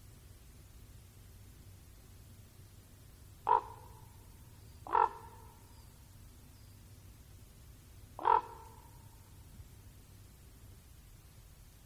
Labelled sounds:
Northern Raven (Corvus corax)
- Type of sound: call